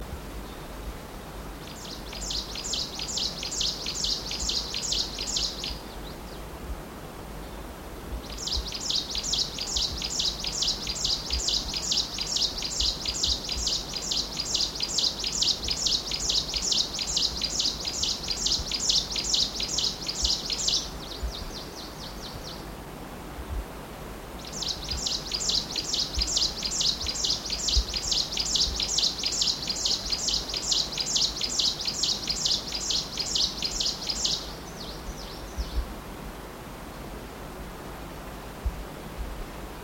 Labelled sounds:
Chinese Leaf Warbler (Phylloscopus yunnanensis)
- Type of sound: song
- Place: Wolong, at Wo Yu Ping, China
- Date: 1999-06-04
- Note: Previously published on AVoCet as AV5437. Certainty: 100%. ID determined by: first incessant call, in response to playback, bird appeared which gave the second set of calls, but presumably this is the same species [Ed.: matches XC cuts]. Response to playback. GPS: xeno-canto